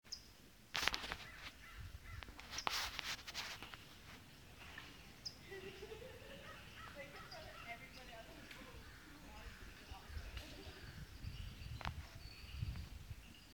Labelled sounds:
Thick-billed Fox Sparrow (Passerella megarhyncha)
- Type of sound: call
- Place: Los Gatos, Santa Clara County, California, United States
- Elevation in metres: 900
- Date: 2015-01-19 09:30
- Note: In mixed chaparral dominated by chinquapin, yerba santa, manzanita sp., and chamise. Rather large-billed individual compared to other Thick-bills seen on this ridge recently. Conditions: clear, Beaufort 0, 68 F